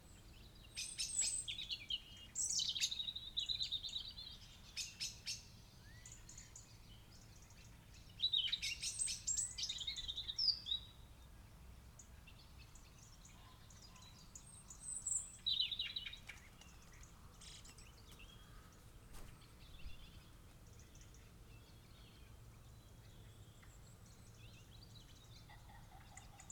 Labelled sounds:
European Robin (Erithacus rubecula)
- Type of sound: song
- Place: Ryedale District (near Helperthorpe), North Yorkshire, England, United Kingdom
- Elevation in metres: 90
- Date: 2018-02-04 07:20